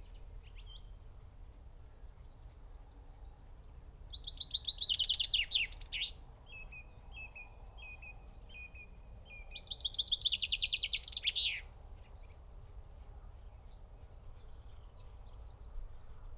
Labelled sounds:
Common Chaffinch (Fringilla coelebs)
- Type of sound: song